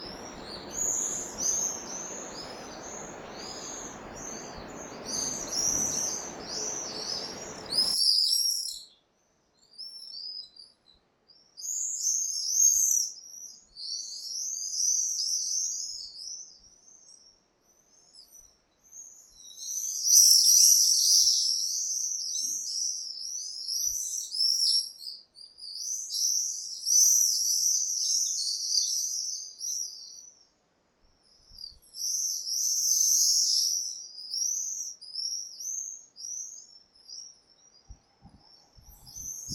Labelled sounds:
Common Swift (Apus apus)
- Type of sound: flight call
- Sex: female, male, uncertain
- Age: adult, uncertain
- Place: Mornas, Vaucluse, Provence-Alpes-Côte d'Azur, France
- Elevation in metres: 40
- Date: 2020-07-10 10:54
- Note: Application de filtre passe-haut + suppression de bruit + amplification Oiseaux en vol au dessus du village et en bande en vol en fin de matinée